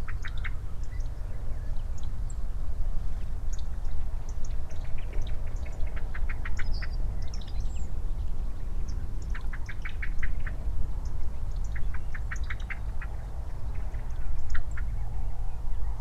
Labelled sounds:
Common Blackbird (Turdus merula)